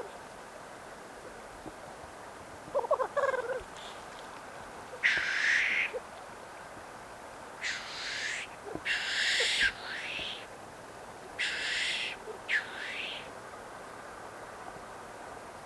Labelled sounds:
Black Grouse (Lyrurus tetrix)